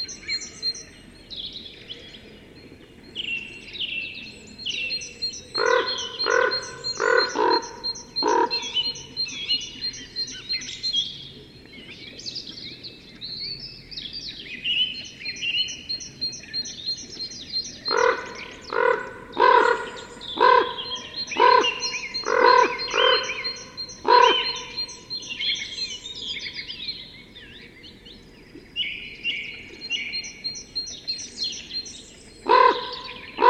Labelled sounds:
Northern Raven (Corvus corax)